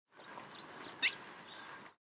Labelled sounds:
White-throated Swallow (Hirundo albigularis)
- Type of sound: call
- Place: West Coast NP, Langebaan, Western Cape, South Africa
- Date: 2017-09-25 08:00